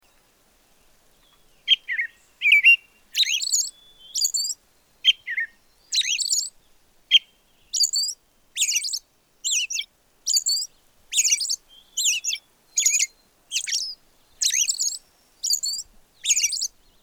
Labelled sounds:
American Robin (Turdus migratorius)
- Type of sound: song
- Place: Moose Brook, Coos Co., New Hampshire, United States
- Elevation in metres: 640
- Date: 2011-05-26 09:00
- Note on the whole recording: natural vocalization; song type made up almost entirely of 'hissely' phrases, from a bird perched near the top of a tall decidious tree. Halfway through the cut another Robin flew into the tree and worked its way up to the singing bird, at which point the singing bird lowered the volume of the song to the point it could be called whisper song